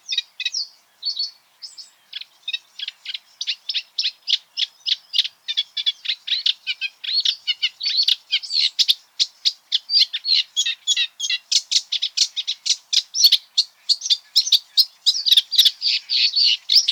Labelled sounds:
Eurasian Reed Warbler (Acrocephalus scirpaceus)
- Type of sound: song